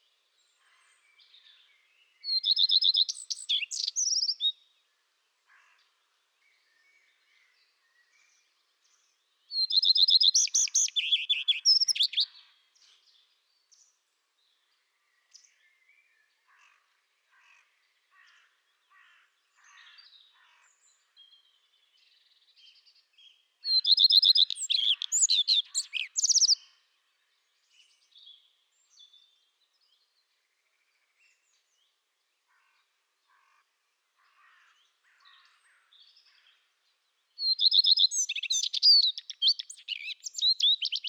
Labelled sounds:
Common Redstart (Phoenicurus phoenicurus)
- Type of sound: song